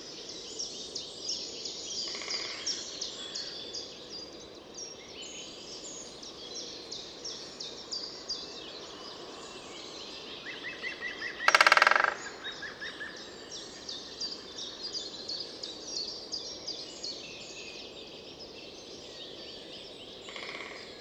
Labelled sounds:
Great Spotted Woodpecker (Dendrocopos major)
- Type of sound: drumming